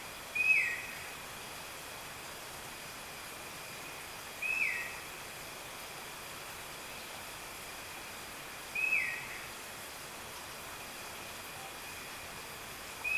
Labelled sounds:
Spotted Wood Kingfisher (Actenoides lindsayi)
- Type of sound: call